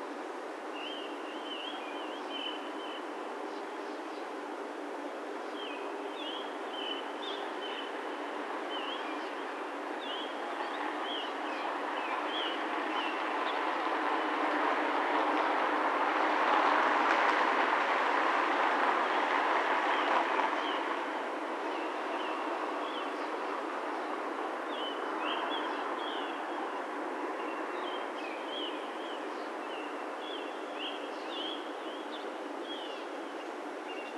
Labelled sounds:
Austral Thrush (Turdus falcklandii)